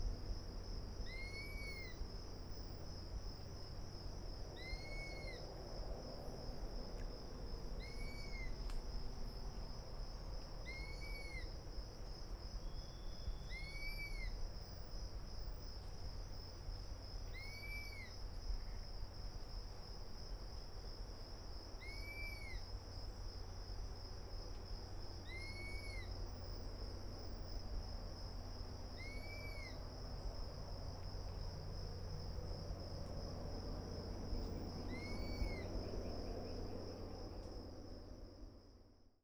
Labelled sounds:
Dusky-capped Flycatcher (Myiarchus tuberculifer)
- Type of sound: song